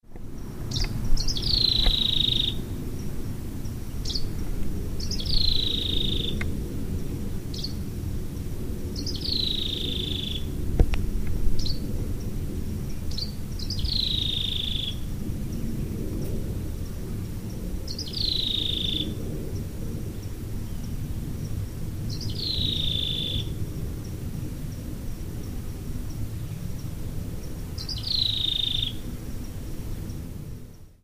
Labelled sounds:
Streaked Scrub Warbler (Scotocerca inquieta)
- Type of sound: song
- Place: Al Batinah North Governorate, Oman
- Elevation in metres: 480
- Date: 2014-10-03 08:30
- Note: Song - one bird of a pair singing after 5 mins of feeding and preening close by on rocks and in Acacia